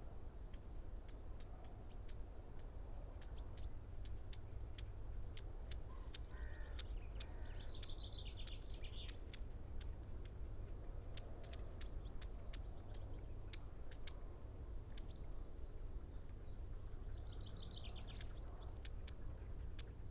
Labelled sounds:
Long-tailed Tit (Aegithalos caudatus)
- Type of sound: call